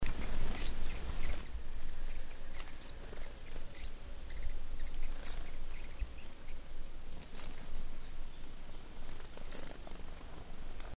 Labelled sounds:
Black-headed Myzomela (Myzomela melanocephala)
- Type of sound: call
- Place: Chupukama Ridge Guadalcanal 1400m, Solomon Islands
- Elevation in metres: 1400
- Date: 2015-09-13 16:16